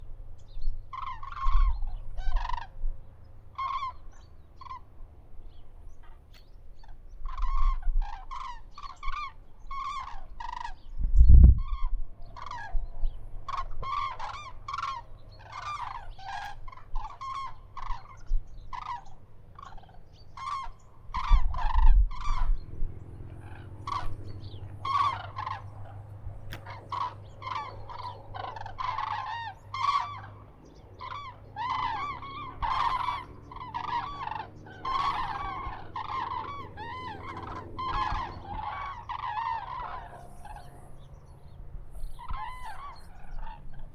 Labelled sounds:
Common Crane (Grus grus)
- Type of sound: flight call
- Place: La Janda, Spain
- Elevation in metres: 10
- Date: 2019-12-05 09:30